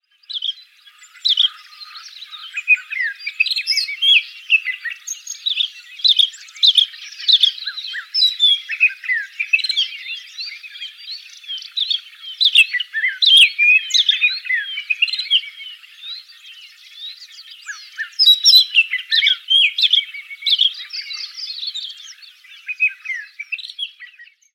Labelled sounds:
Long-billed Crombec (Sylvietta rufescens)
- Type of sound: call
- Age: adult
- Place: Ditsobotla Local Municipality, Ngaka Modiri Molema, North West, South Africa
- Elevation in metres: 1500
- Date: 2020-11-20 05:00
- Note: Calling from well wooded area alongside road. Amplification Peak -3.0dB, Noise Reduction 6dB, Spectral delete applied